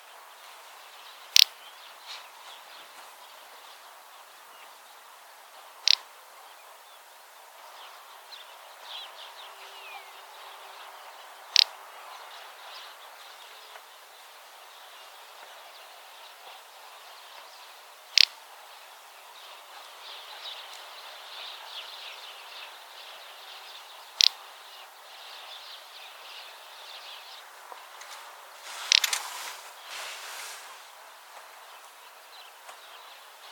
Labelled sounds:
Little Bustard (Tetrax tetrax)
- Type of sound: song
- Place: Bezouce, Gard, Occitanie, France
- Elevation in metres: 70
- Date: 2017-04-10 20:00